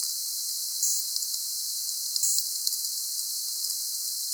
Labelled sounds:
More-modest Plump Bush-cricket (Isophya modestior)
- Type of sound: calling song
- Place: Niederösterreich, Eichkogl near Mödling, Austria
- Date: 1999-07-05 23:00